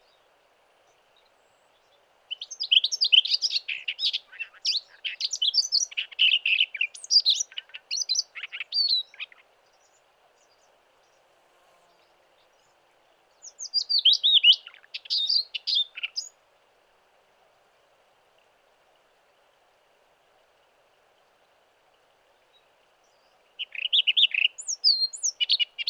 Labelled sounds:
Siberian Rubythroat (Calliope calliope)
- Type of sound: song